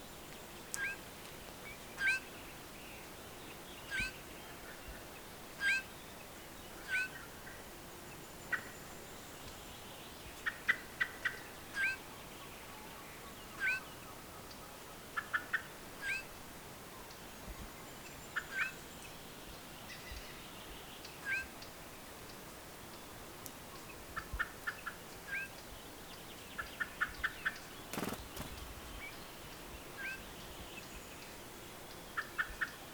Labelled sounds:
Azores Bullfinch (Pyrrhula murina)